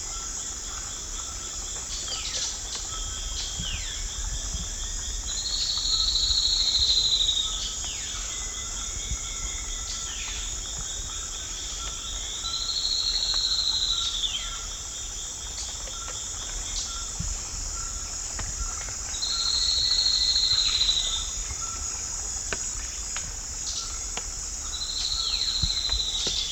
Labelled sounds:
Spot-winged Antbird (Myrmelastes leucostigma)
- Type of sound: song